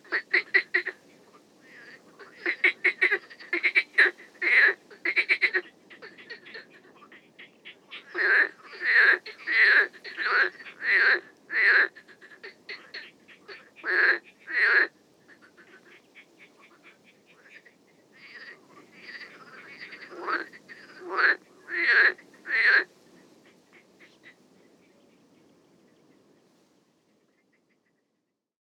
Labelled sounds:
Balkan frog (Pelophylax kurtmuelleri)
- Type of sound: advertisement call